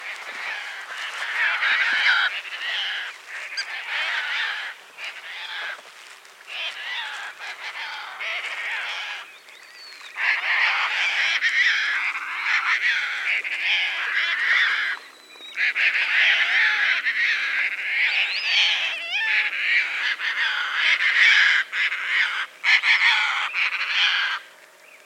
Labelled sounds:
Caspian Tern (Hydroprogne caspia)
- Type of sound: call
- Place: Pointe Saint-Georges, Oussouye, Casamance, Senegal
- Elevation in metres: 10
- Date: 2023-02-10 15:00